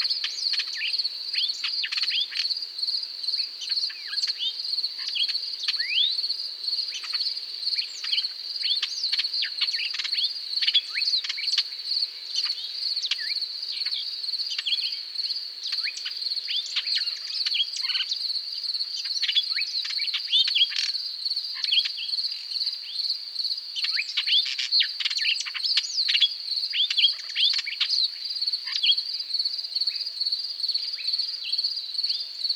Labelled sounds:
Hooded Oriole (Icterus cucullatus)
- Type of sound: dawn song